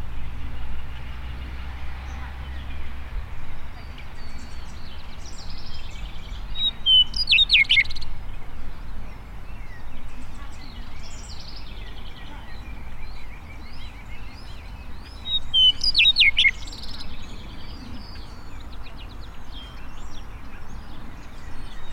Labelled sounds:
Western Meadowlark (Sturnella neglecta)
- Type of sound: song